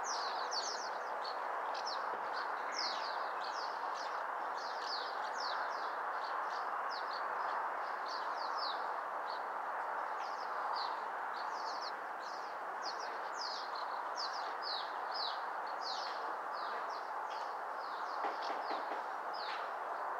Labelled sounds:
Common House Martin (Delichon urbicum)
- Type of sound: flight call